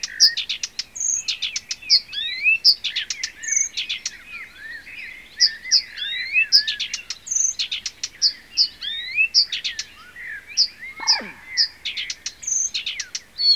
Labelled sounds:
Blyth's Reed Warbler (Acrocephalus dumetorum)
- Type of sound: song